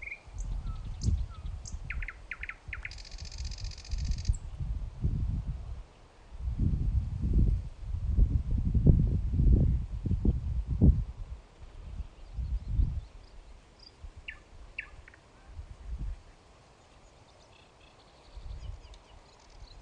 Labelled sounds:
Thrush Nightingale (Luscinia luscinia)
- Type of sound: song